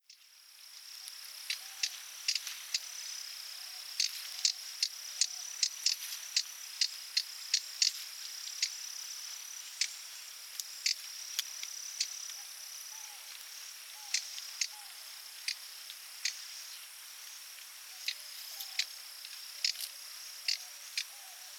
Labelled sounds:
Aberrant Bush Warbler (Horornis flavolivaceus)
- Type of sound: call
- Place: Chitwan national park, central region, Nepal
- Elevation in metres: 180
- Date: 1987-01-14 13:00